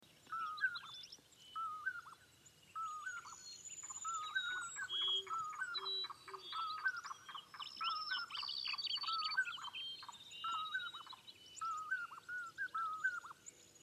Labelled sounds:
Yellow-billed Cuckoo (Coccyzus americanus)
- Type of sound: call
- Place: Las Cienegas National Conservation Area (Empire Gulch), Pima County, Arizona, United States
- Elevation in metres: 1400
- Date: 2019-08-16 05:10